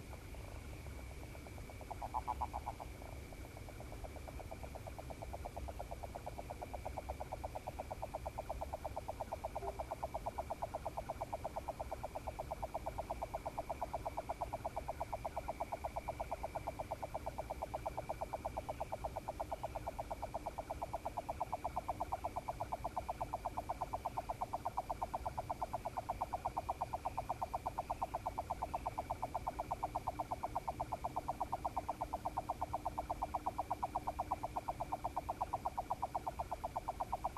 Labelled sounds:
Red-necked Nightjar (Caprimulgus ruficollis)